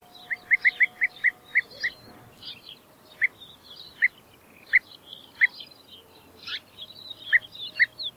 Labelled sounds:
European Bee-eater (Merops apiaster)
- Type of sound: call
- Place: Oualidia, Morocco
- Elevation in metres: 0
- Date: 2012-05-02 06:00